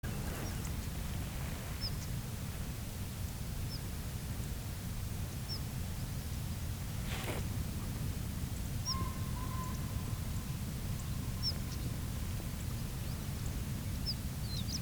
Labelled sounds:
Stejneger's Stonechat (Saxicola stejnegeri)
- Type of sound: call
- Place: Khasanskiy rayon, Primorskiy kray, Russian Federation
- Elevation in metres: 130
- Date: 2015-05-12 08:00